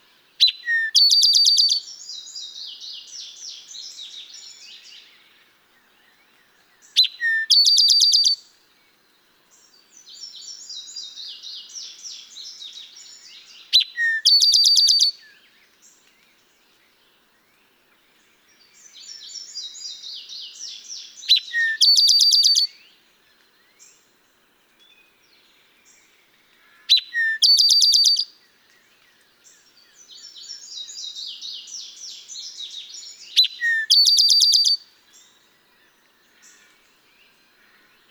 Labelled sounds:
Eastern Towhee (Pipilo erythrophthalmus)
- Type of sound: dawn song